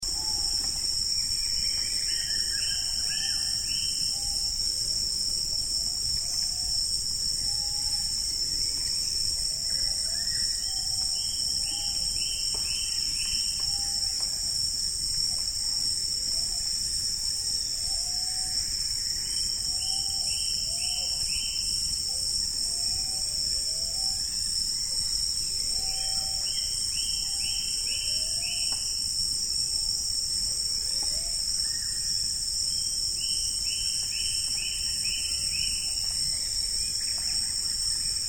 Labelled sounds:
Rusty-breasted Cuckoo (Cacomantis sepulcralis)
- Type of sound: song
- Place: Pulau Batudaka, Togian Islands, nr Unauna, Indonesia
- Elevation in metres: 100
- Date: 2011-06-22 09:00